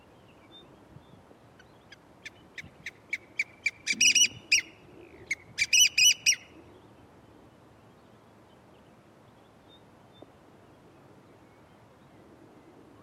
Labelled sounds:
Red-winged Francolin (Scleroptila levaillantii)
- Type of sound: call
- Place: Port Alfred, Western District, Eastern Cape, South Africa
- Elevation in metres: 360
- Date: 2018-06-02 08:30
- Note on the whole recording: Bird seen peeping out of long grass and calling repeatedly in the early morning on a hillside in early winter